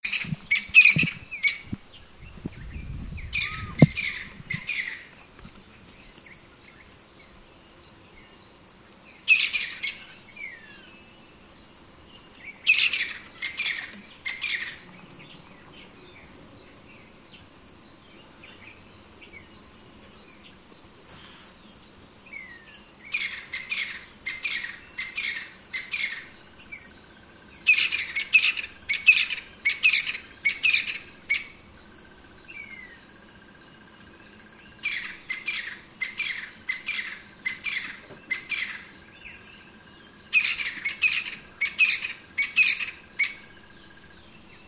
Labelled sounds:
Crested Francolin (Ortygornis sephaena)
- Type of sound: call
- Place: Kruger Park, Ehlanzeni, Mpumalanga, South Africa
- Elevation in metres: 200
- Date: 2015-12-19 05:00
- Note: Two birds seen walking around a campsite very early in the morning and calling